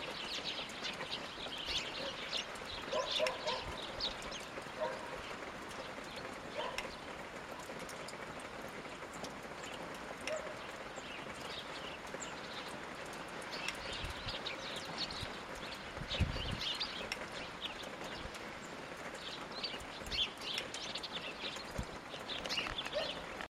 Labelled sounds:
House Sparrow (Passer domesticus)
- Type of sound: call